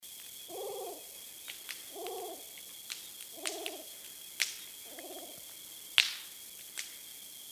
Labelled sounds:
Tawny-browed Owl (Pulsatrix koeniswaldiana)
- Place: Misiones, Colonia Félix Ortíz de Taranco, San José, Argentina
- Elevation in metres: 250
- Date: 2012-09-23
- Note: This ID of this recording has not yet been independently confirmed cantó en 2 oportunidades